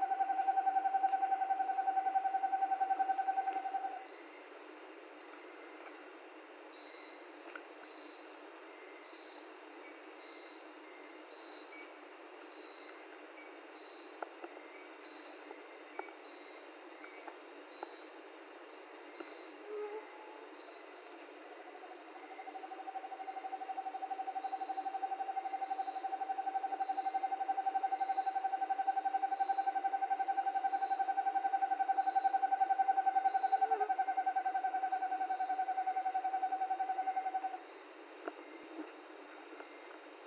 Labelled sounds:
Black-capped Screech Owl (Megascops atricapilla)
- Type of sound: song